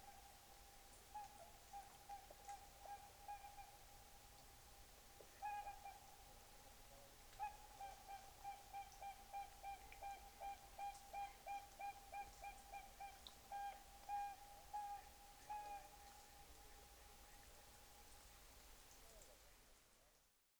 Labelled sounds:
Whooper Swan (Cygnus cygnus)
- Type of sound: call